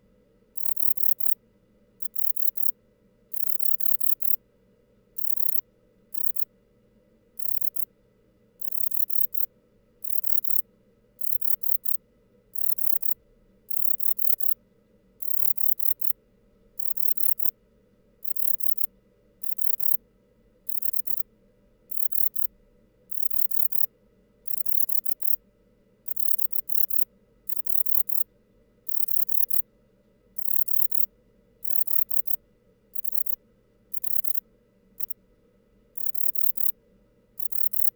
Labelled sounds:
Bicolorana bicolor
- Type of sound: calling song